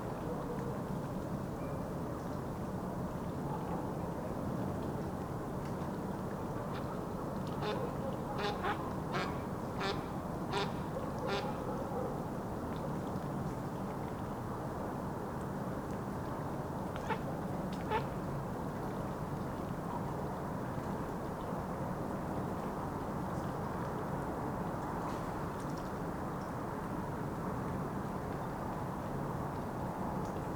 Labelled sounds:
Mallard (Anas platyrhynchos)
- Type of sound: call